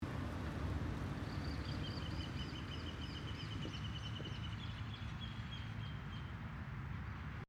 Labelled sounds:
Rufous Hornero (Furnarius rufus)
- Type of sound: call, song
- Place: Barrio Los Cardos, Exaltacion de La Cruz, Prov. Buenos Aires, Argentina
- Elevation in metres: 30
- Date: 2013-05-01 10:30
- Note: Bird seemed to be in a large group of tall leafy trees / small wood on the edge of the entrance to a Golf Country Club, not far from a major road (as can be heard in the recording!)